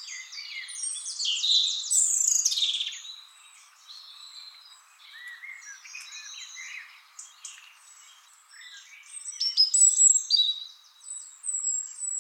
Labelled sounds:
European Robin (Erithacus rubecula)